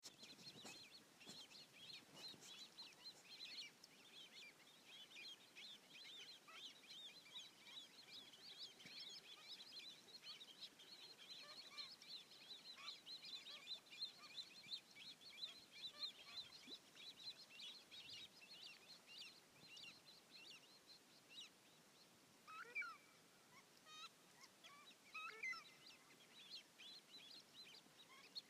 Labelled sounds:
Hooded Grebe (Podiceps gallardoi)
- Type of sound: begging call, call, song
- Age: juvenile
- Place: Río Chico Department, Santa Cruz Province, Argentina
- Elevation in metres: 1100
- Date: 2015-03-06 11:30
- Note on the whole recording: Unmodified recording. This is multiple families (~5) of Hooded Grebes foraging and feeding young. Most of the calls in the recording are the constant high-pitched juvenile begging calls, interspersed with fairly regular adult calls (sort of frantic, sad sounding calls a little in the background), sometimes breaking into the full loon-like 'song'. Same weather and site description data as XC232983, but different lagoon with more birds. Location very inexact due to sensitivity of species